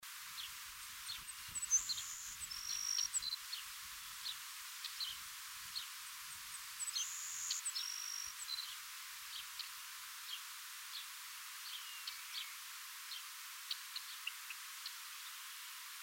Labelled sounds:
Savannah Sparrow (Passerculus sandwichensis)
- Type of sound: song
- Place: Meyers Rd, Washtenaw County, Michigan, United States
- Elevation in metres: 300
- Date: 2016-06-13 08:00